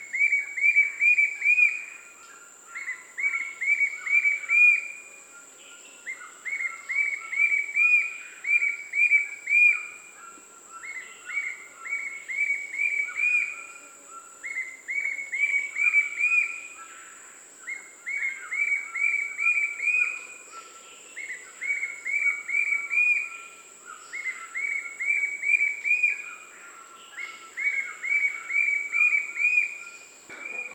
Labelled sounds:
Bright-rumped Attila (Attila spadiceus)
- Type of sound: song